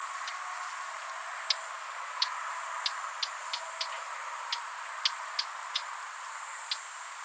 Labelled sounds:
Western Subalpine Warbler (Curruca iberiae)
- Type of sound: call
- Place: Leuk, Leuk, Wallis, Switzerland
- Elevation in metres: 700
- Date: 2016-07-29 11:00
- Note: Female at nest